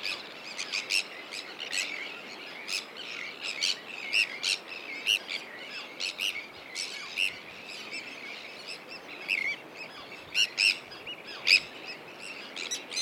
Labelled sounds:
Sandwich Tern (Thalasseus sandvicensis)
- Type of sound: call